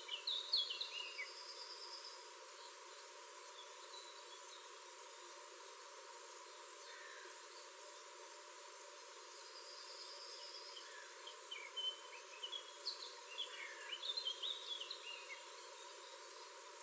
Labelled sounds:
Eurasian Blackcap (Sylvia atricapilla)
- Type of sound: song